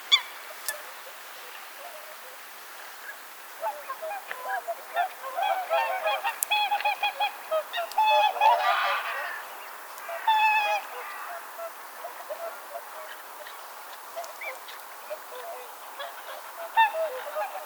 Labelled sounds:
Whooper Swan (Cygnus cygnus)